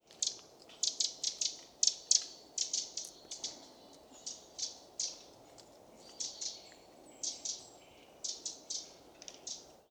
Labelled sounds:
Eurasian Wren (Troglodytes troglodytes)
- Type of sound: call
- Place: Tavasten, Umeå Municipality, Västerbottens län, Sweden
- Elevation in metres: 10
- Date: 2019-10-09 09:00